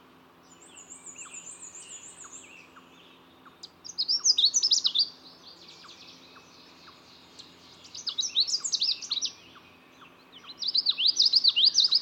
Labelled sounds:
Canada Warbler (Cardellina canadensis)
- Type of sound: song